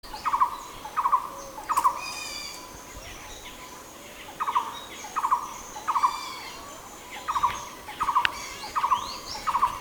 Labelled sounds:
Black Bulbul (Hypsipetes leucocephalus)
- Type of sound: call
- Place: Putao, Kachin, Myanmar
- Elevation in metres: 950
- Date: 2014-11-26 08:30